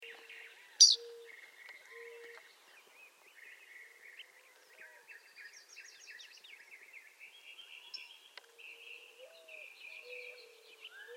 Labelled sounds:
Blue Grosbeak (Passerina caerulea)
- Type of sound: call
- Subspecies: interfusa
- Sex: male
- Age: adult
- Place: Carlisle Canyon, Grant County, New Mexico, United States
- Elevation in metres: 1400
- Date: 2018-06-01 05:43
- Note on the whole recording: male giving widely-spaced little buzzy calls from an exposed perch on top of an isolated 6 m juniper; varies, this rather well articulated, but eventually more like dzeet of Pieplow p. 524